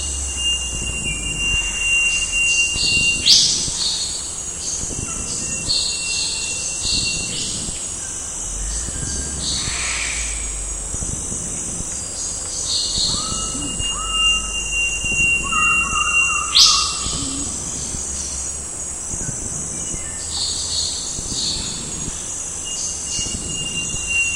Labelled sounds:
Blue Jewel-babbler (Ptilorrhoa caerulescens)